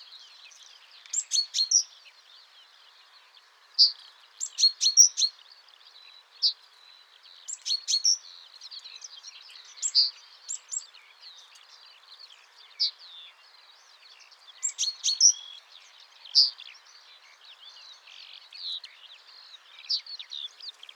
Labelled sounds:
Yellowhammer (Emberiza citrinella)